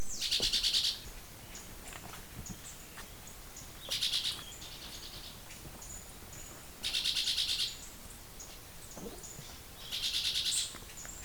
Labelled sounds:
Chestnut-bellied Euphonia (Euphonia pectoralis)
- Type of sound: song
- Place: Reserva Biológica do Aguaí, Nova Veneza, Santa Catarina, Brazil
- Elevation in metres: 320
- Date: 2013-05-23 08:30